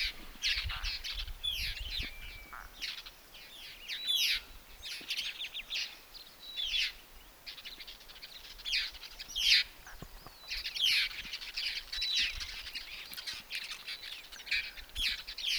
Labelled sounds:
South African Cliff Swallow (Petrochelidon spilodera)
- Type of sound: call